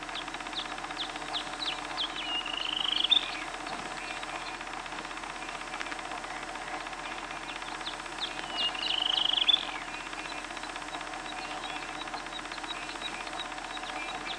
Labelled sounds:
African Rock Pipit (Anthus crenatus)